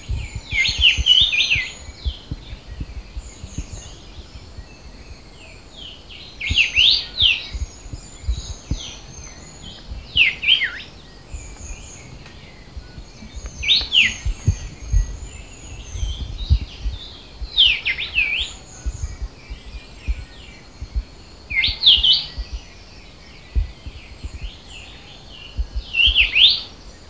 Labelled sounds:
Yellow-bellied Whistler (Pachycephala philippinensis)